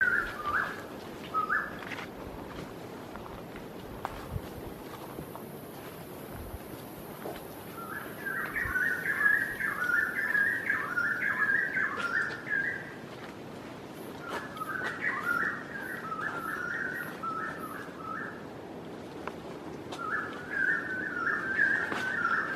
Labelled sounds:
Chestnut Wood Quail (Odontophorus hyperythrus)
- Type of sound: song
- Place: V/Campucana Mocoa, Putumayo, Colombia
- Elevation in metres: 1100
- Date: 2016-01-27 15:30
- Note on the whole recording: possibly ... Chestnut Wood -quail ( Chestnut Wood Quail ) or Rufous - breasted Wood Quail ( Odontophorus speciosus )?? for your location